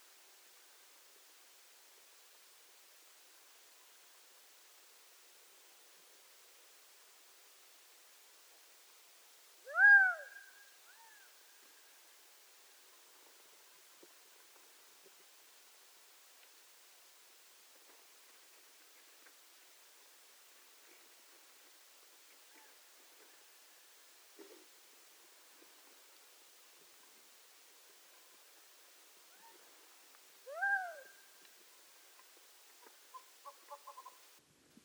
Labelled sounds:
Gambel's Quail (Callipepla gambelii)
- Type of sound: call